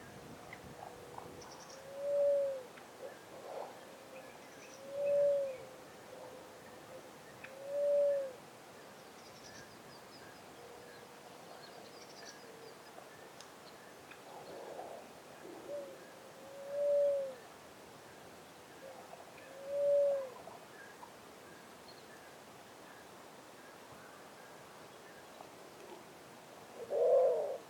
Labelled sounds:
Namaqua Dove (Oena capensis)